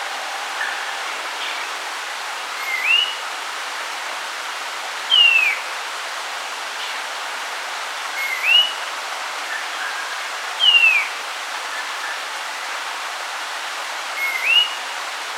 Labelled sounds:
Streaked Wren-Babbler (Gypsophila brevicaudata)
- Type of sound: song